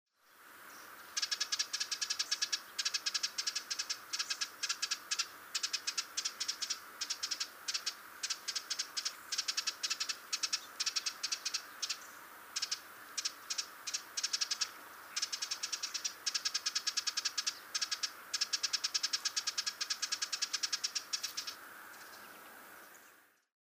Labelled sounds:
Ruby-crowned Kinglet (Corthylio calendula)
- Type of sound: call
- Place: west end of Monument Rd, Tijuana River Valley, San Diego Co, California, United States
- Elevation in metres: 10
- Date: 2012-11-22 09:15